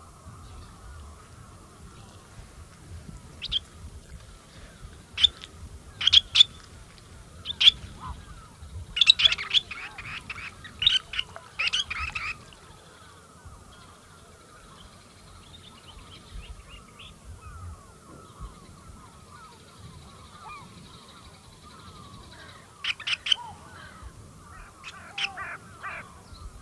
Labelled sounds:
Purple Sandpiper (Calidris maritima)
- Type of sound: call